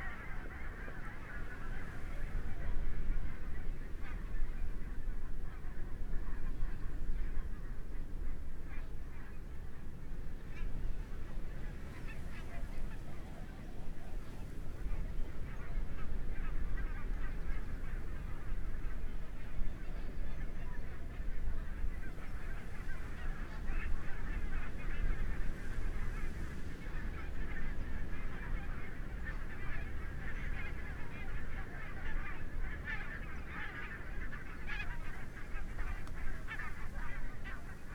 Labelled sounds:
Barnacle Goose (Branta leucopsis)